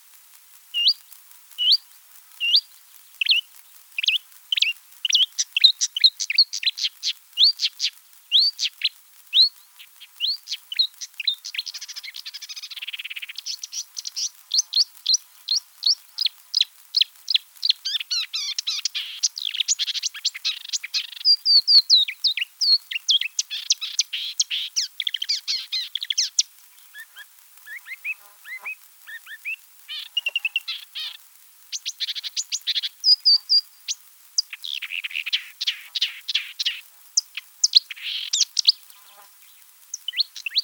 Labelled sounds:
Marsh Warbler (Acrocephalus palustris)
- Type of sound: song